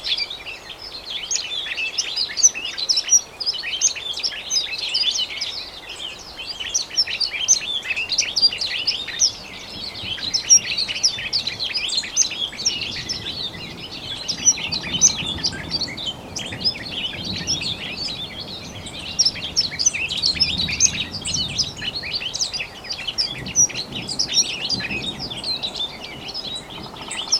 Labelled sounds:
Rustic Bunting (Emberiza rustica)
- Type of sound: song